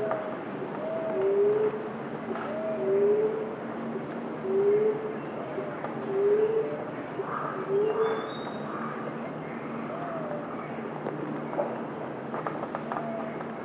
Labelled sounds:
Common Emerald Dove (Chalcophaps indica)
- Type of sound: song